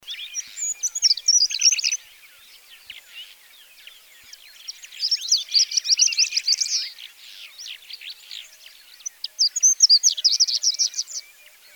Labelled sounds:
Foxy Lark (Calendulauda alopex)
- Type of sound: song
- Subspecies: intercedens
- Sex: male
- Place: Buffalo Springs NP, Kenya
- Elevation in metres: 900
- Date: 2018-11-16 07:05